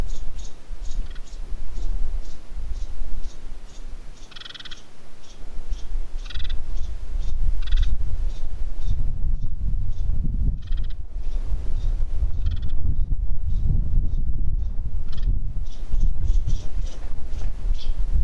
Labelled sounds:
Desert Sparrow (Passer simplex)
- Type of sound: begging call, call, song
- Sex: female, male
- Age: adult, nestling
- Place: Hassilabied, Errachidia Province, Drâa-Tafilalet, Morocco
- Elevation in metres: 750
- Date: 2022-04-15 18:00